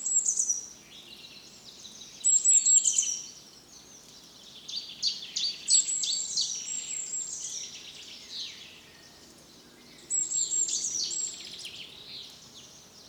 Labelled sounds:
Great Tit (Parus major)
- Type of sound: song